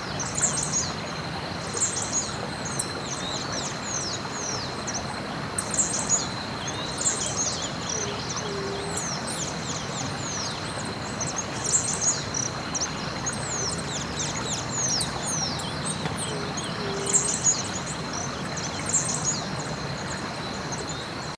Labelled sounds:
Dull-colored Grassquit (Asemospiza obscura)
- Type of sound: song